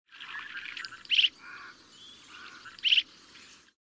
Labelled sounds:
Greater Striped Swallow (Cecropis cucullata)
- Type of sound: call
- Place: Dullstroom area, Mpumalanga, South Africa
- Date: 2013-02-15 06:00